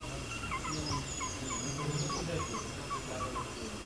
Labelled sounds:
Pallas's Fish Eagle (Haliaeetus leucoryphus)
- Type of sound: call
- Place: Dhikala Forest Rest House, Jim Corbett National Park, Uttaranchal, India
- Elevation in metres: 380
- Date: 2016-11-16 11:30
- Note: A pair was sighted flying over Ramganga Ruver from Dhikala Forest Rest House